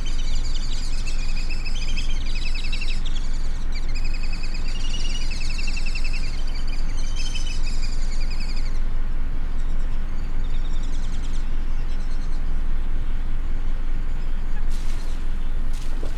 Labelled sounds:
Black-bellied Whistling Duck (Dendrocygna autumnalis)
- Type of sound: call